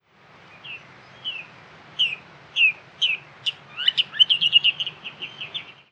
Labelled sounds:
Ruddy Turnstone (Arenaria interpres)
- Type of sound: song
- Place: Lövöbådan, Västerbottens län, Sweden
- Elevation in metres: 0
- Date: 2022-05-14 06:00